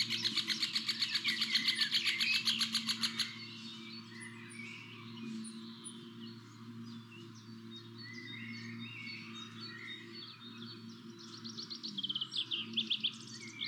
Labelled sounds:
Great Spotted Woodpecker (Dendrocopos major)
- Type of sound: call